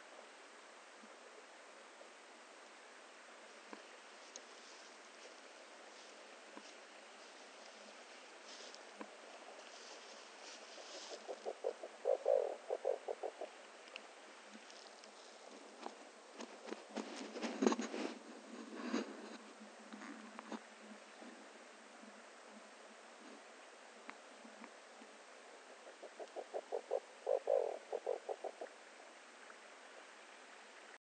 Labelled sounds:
Rusty-barred Owl (Strix hylophila)
- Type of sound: song